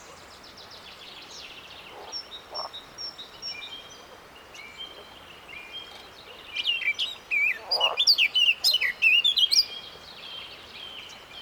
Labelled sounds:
Eurasian Blackcap (Sylvia atricapilla)
- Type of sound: song